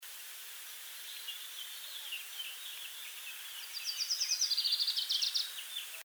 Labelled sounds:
Lucy's Warbler (Leiothlypis luciae)
- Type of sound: song
- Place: Portal, Cochise County, Arizona, United States
- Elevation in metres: 1500
- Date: 1990-07-03
- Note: One natural song from a bird in semi-arid vegetation